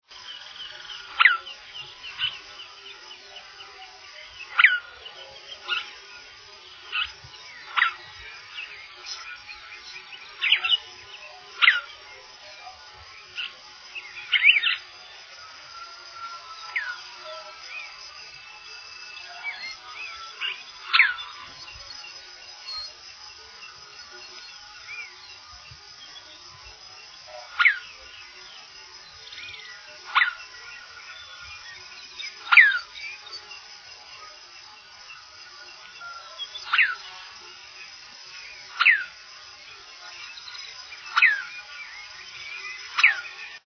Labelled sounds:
Large Elaenia (Elaenia spectabilis)
- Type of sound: call
- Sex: female, male
- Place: Reserva El Cachapé, Chaco -26.54, -59.00, Argentina
- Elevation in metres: 50
- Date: 2000-10-16 12:30
- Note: Calls of two elaenias around the main house. Clearing in humid Chaco woodland